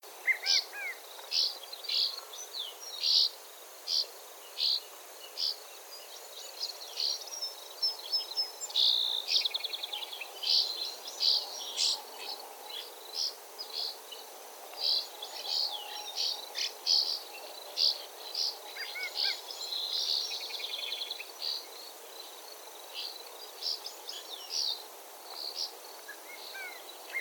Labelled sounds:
Northern Rough-winged Swallow (Stelgidopteryx serripennis)
- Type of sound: flight call
- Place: Wild Wings Park, Cache Creek, Yolo County, California, United States
- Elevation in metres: 30
- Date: 2020-06-06 08:00